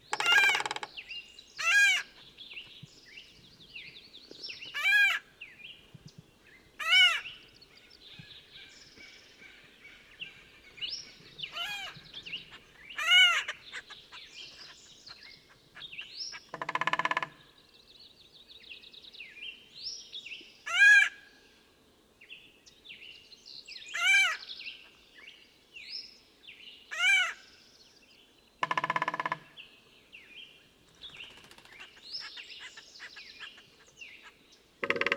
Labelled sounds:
Acorn Woodpecker (Melanerpes formicivorus)